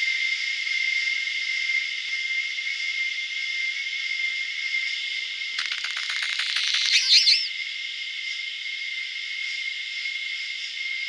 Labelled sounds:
Golden Bowerbird (Prionodura newtoniana)
- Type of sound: call